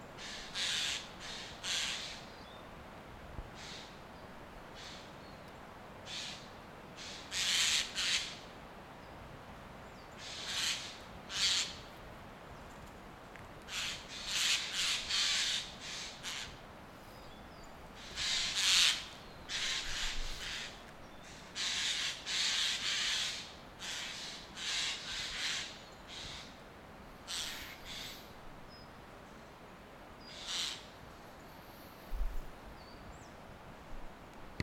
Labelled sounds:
Eurasian Jay (Garrulus glandarius)
- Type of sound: alarm call